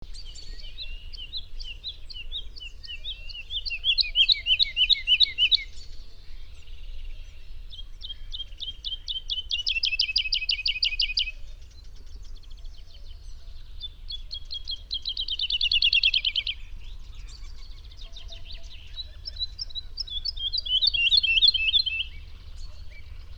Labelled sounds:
Woodlark (Lullula arborea)
- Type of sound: song
- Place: Monfragüe (near Torrejón el Rubio), Cáceres, Extremadura, Spain
- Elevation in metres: 460
- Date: 2012-04-01 10:00